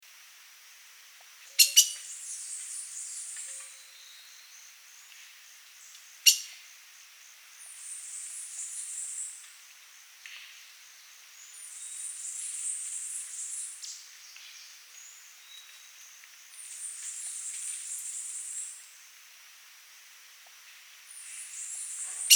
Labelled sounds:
Blue-black Grosbeak (Cyanoloxia cyanoides)
- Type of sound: call
- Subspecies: caerulescens
- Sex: female
- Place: Rincon, Osa, Puntarenas, Costa Rica
- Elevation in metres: 10
- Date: 2015-12-14 08:45